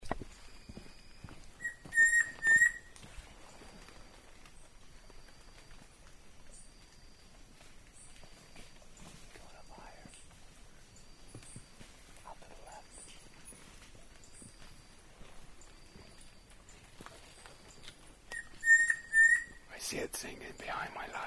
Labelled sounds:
Yellow-breasted Antpitta (Grallaria flavotincta)
- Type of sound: song
- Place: Colombia Montezuma Peak Road, Pueblo Rico, Risaralda, W Andes - Tatama National Park, Colombia
- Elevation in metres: 2005
- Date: 2012-05-02 15:00